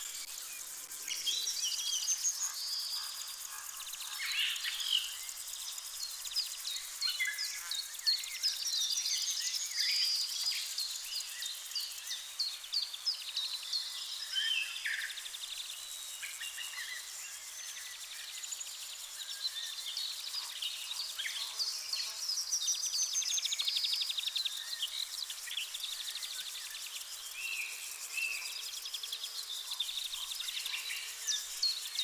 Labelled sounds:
Song Thrush (Turdus philomelos)
- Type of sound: song